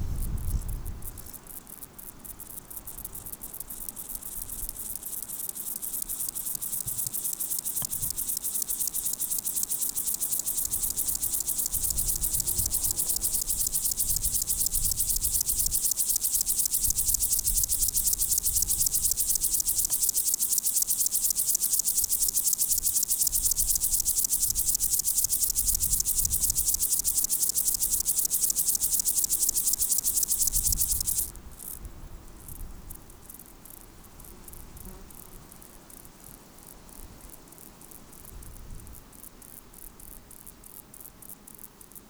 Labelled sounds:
Chorthippus apricarius
- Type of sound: courtship song